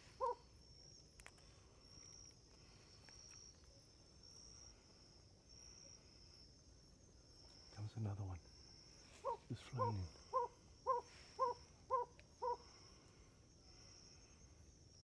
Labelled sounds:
Torotoroka Scops Owl (Otus madagascariensis)
- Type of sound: call